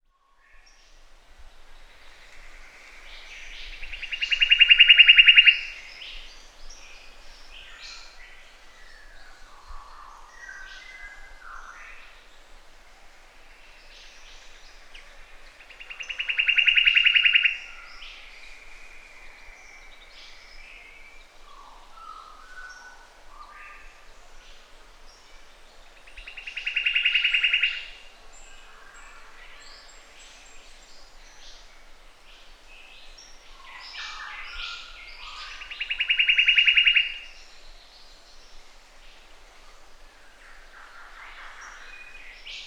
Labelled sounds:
White-throated Treecreeper (Cormobates leucophaea)
- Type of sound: song
- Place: Lamington National Park (near O'reilly), Queensland, Australia
- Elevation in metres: 900
- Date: 2012-12-20 08:00